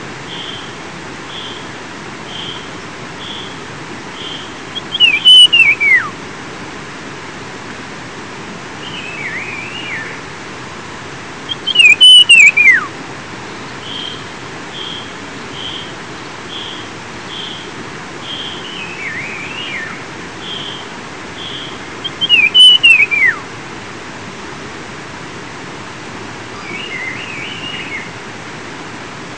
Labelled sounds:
Sikkim Wedge-billed Babbler (Stachyris humei)
- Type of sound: song
- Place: Eaglenest Wildlife Sanctuary, Arunachal Pradesh, India
- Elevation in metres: 1600
- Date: 2006-03-18 10:00
- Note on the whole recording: Response to playback audible in background